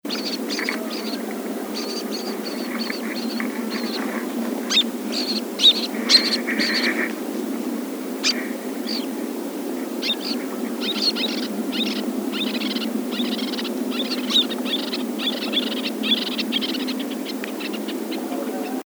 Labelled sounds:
Little Tern (Sternula albifrons)
- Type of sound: begging call, flight call
- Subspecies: sinensis
- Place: Inner Mongolia, nr Tumuji Town, China
- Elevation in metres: 130
- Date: 2012-07-09 05:10
- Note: Several adult birds were coming to feed a couple of fully fledged young sitting at the edge of the lake